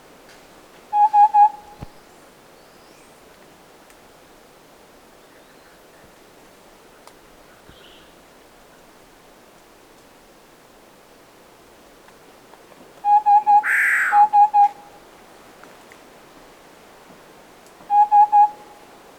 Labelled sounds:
East Coast Boubou (Laniarius sublacteus)
- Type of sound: song
- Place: Kiwengwa-Pongwe forest_Kaskazini B, Unguja North Region, Zanzibar, Tanzania
- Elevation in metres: 29
- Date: 2021-01-26 15:19